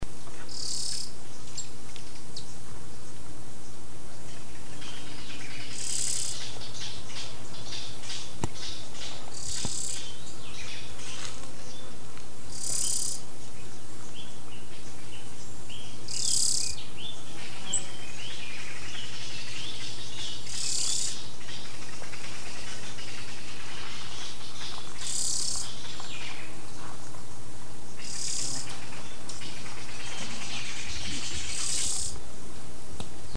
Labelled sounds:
Crescent-chested Warbler (Oreothlypis superciliosa)
- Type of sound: song
- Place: Volcan de Fuego, E slope, Jalisco, Mexico
- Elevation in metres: 2800
- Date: 2001-02-17 10:00